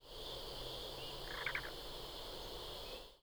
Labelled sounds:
Black-billed Cuckoo (Coccyzus erythropthalmus)
- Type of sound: nocturnal flight call
- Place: Elkins Park, PA, United States
- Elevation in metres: 60
- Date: 2022-09-16 03:13